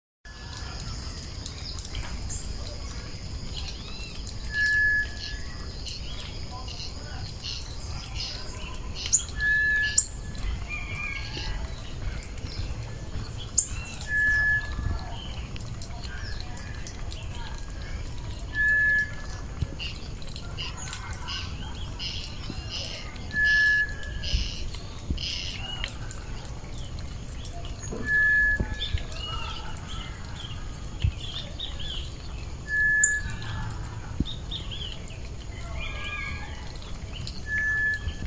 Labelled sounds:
Cinereous Tinamou (Crypturellus cinereus)
- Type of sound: song
- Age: adult
- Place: San Luís de Cubarral, Meta, Colombia
- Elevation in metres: 500
- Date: 2021-03-20 13:30